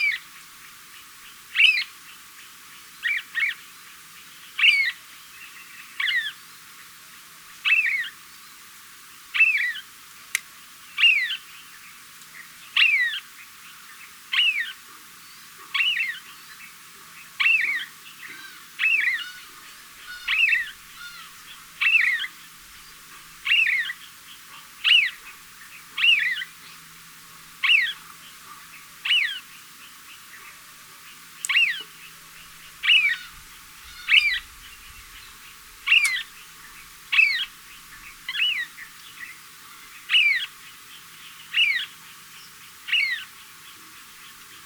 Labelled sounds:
Grey Hypocolius (Hypocolius ampelinus)
- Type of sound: call